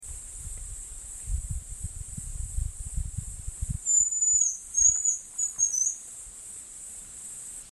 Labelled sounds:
Hazel Grouse (Tetrastes bonasia)
- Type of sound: call, song
- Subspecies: amurensis
- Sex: male
- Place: Geumseongsanseong, Sunchang-gun, Jeollabuk-do, South Korea
- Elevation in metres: 440
- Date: 2014-10-04 16:00
- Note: Recording made using LG Optimus smartphone; edited with Audacity to remove interference. A single male hazel grouse flushed from along the western wall of Geumseongsanseong. Flew into some tall deciduous (ash?) trees and began calling. Observed for nearly 20 minutes before flying off into the forest. Photos available